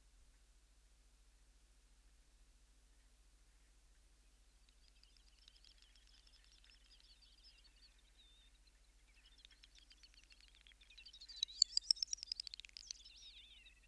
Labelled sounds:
Great Snipe (Gallinago media)